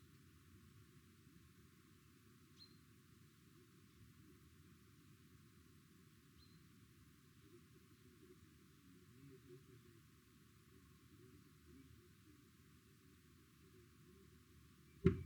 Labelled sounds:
Common Chaffinch (Fringilla coelebs)